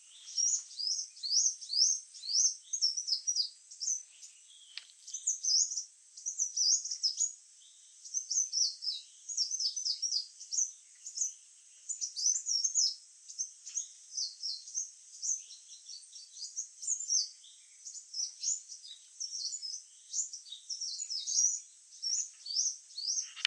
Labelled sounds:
Ruby-cheeked Sunbird (Chalcoparia singalensis)
- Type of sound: song